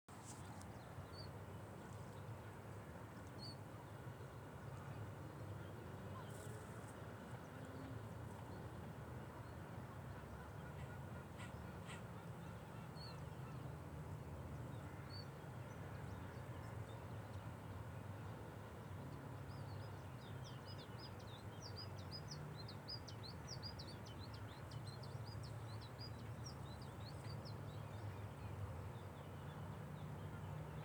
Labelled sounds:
Common Chiffchaff (Phylloscopus collybita)
- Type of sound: call, song
- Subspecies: tristis
- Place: Turin, Metropolitan City of Turin, Piedmont, Italy
- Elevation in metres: 220
- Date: 2022-03-16 15:30